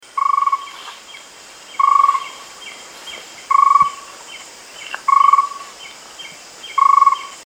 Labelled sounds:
Red-rumped Tinkerbird (Pogoniulus atroflavus)
- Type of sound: song
- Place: Ankasa NR, Ghana
- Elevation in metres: 100
- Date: 2016-04-10